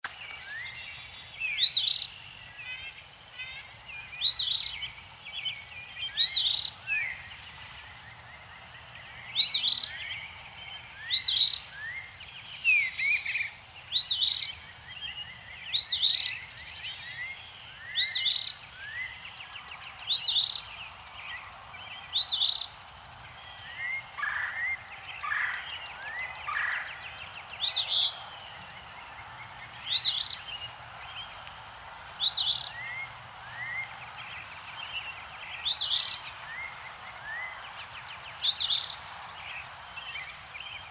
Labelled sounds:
Eastern Phoebe (Sayornis phoebe)
- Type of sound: song
- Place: Tama (near Burlington), Des Moines, Iowa, United States
- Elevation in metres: 220
- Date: 2019-03-28 09:00
- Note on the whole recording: About 40ft away in grassy yard near deciduous woodland